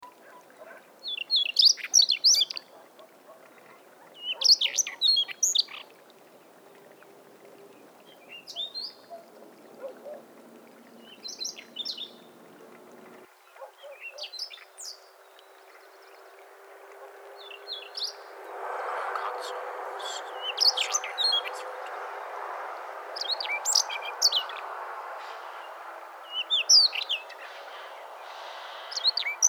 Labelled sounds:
Siberian Rubythroat (Calliope calliope)
- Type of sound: song
- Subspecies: beicki
- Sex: male
- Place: between Baxi and Jiuzhaigou, Sichuan. [Exact coordinates not determined], China
- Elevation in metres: 3200
- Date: 2013-06-04 09:49
- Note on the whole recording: I am not 100% sure about the subspecies here, but believe it should be beicki. Same male as XC161386, XC161388. Track is filtered in places to reduce noise from traffic. [The exact location where the recording was made requires confirmation - should be possible in 2014]